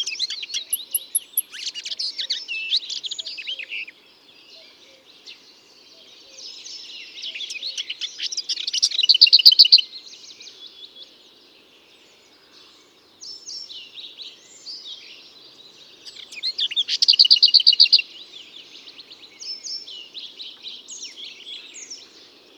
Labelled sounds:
Lesser Whitethroat (Curruca curruca)
- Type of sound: song